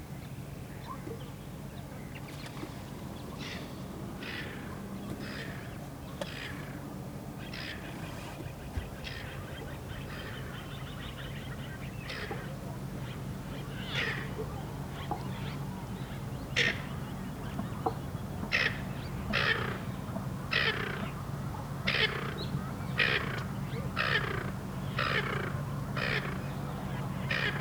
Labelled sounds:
Clapperton's Spurfowl (Pternistis clappertoni)